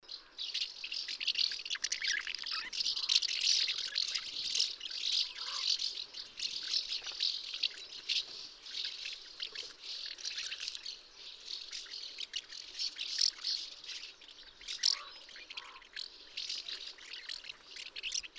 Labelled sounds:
Siberian House Martin (Delichon lagopodum)
- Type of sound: call
- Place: near Tsetserleg, Mongolia
- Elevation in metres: 1650
- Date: 2013-06-07 09:56
- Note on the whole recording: at breeding colony